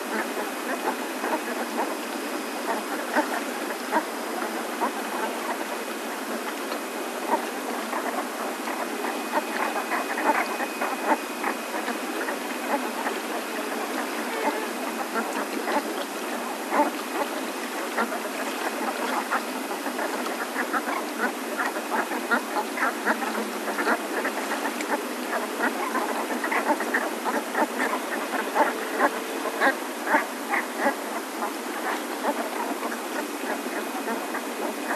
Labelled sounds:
Brant Goose (Branta bernicla)
- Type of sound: call
- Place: Gujan-Mestras, Gironde, Aquitaine, France
- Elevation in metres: 0
- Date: 2014-02-18 18:30
- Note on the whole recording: A group of 40 birds feeding